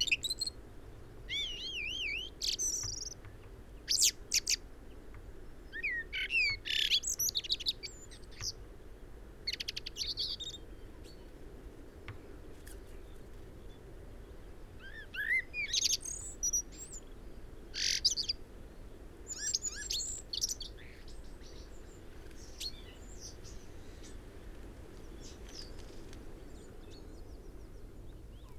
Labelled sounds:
Common Blackbird (Turdus merula)
- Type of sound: song